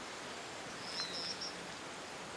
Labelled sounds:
Neotropical Palm Swift (Tachornis squamata)
- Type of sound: flight call, song
- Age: adult
- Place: Estrada belmonte-Porto Velho, Rondônia, Brazil
- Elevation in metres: 60
- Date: 2023-08-05 16:43
- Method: in the hand